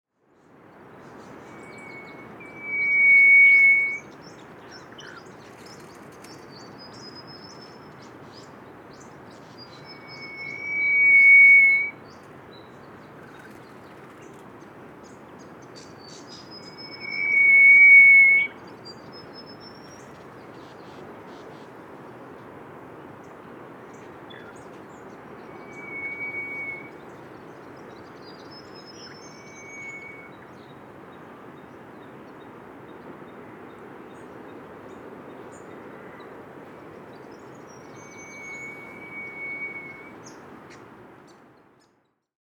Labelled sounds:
Olive Whistler (Pachycephala olivacea)
- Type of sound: song
- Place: Ansons Bay, Break O'Day Council, Tasmania, Australia
- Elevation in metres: 10
- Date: 2020-11-22 09:30